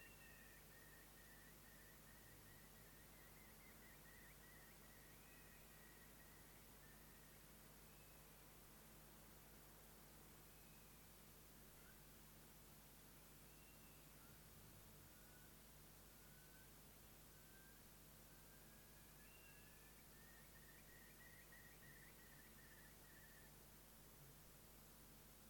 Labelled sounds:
European Golden Plover (Pluvialis apricaria)
- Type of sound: flight call, nocturnal flight call
- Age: adult
- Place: Rùm, Highland Council, Scotland, United Kingdom
- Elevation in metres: 10
- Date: 2021-04-24 22:26